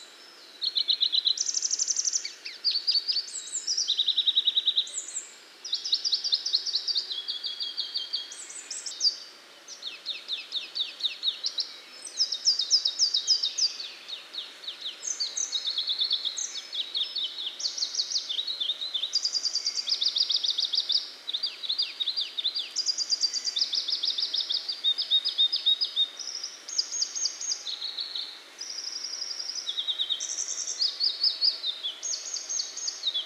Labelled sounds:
Pallas's Leaf Warbler (Phylloscopus proregulus)